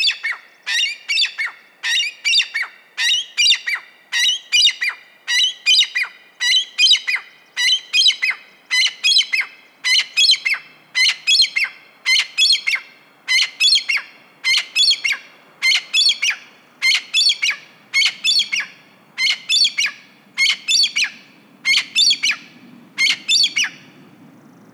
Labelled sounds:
Verreaux's Monal-Partridge (Tetraophasis obscurus)
- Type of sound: song